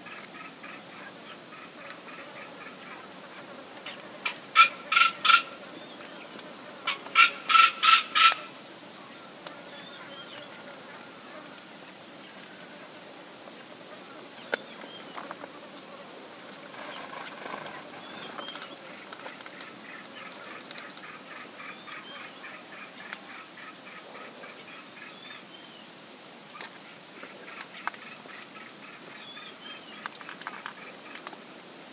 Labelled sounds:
Northern Black Korhaan (Afrotis afraoides)
- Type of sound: song